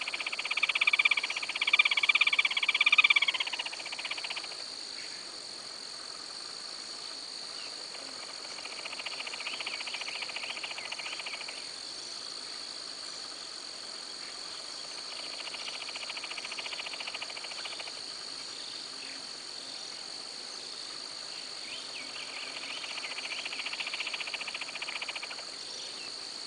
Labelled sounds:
Red-and-white Crake (Laterallus leucopyrrhus)
- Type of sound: song